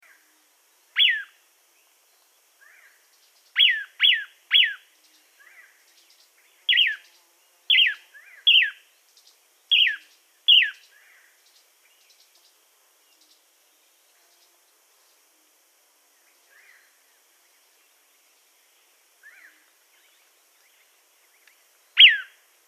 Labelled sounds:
Yungas Manakin (Chiroxiphia boliviana)
- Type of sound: call
- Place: Abra Maruncunca, Puno, Peru
- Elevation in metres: 2050
- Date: 2009-11-08 10:25